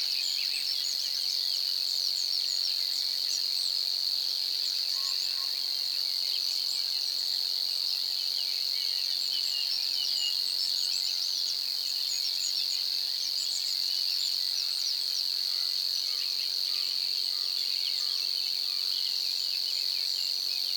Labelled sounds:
Savi's Warbler (Locustella luscinioides)